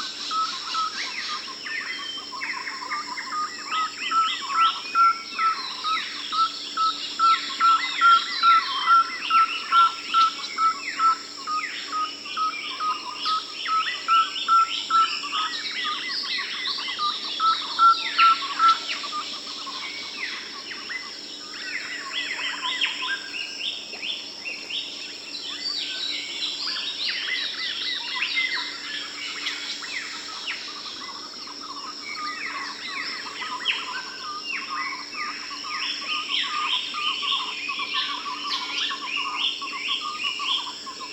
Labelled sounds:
Pale-vented Bush-hen (Amaurornis moluccana)
- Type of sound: call